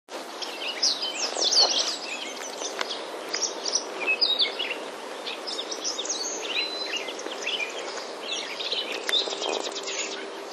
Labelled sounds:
Grey Catbird (Dumetella carolinensis)
- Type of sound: song
- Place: Blenkinsop Lake, Victoria, British Columbia, Canada
- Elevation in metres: 30
- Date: 2011-06-28 11:30
- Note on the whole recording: Song from an out-of-range bird, which had been singing on territory for the previous 3 weeks